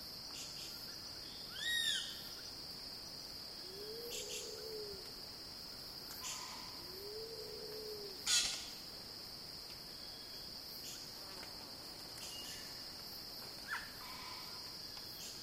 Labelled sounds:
Spangled Drongo (Dicrurus bracteatus)
- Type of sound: call
- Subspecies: morotensis
- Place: Jalan Logging Besar, East Morotai, Morotai Island, North Maluku, Indonesia
- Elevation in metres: 820
- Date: 2014-07-08 06:52
- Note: At the edge of logged/primary forest